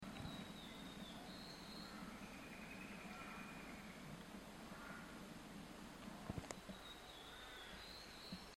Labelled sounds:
Rose Robin (Petroica rosea)
- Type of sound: call
- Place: O'Reilly's Rainforest Retreat, Lamington National Park, Queensland, Australia
- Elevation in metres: 900
- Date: 2016-12-24 07:45
- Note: A bird calling from forest near a track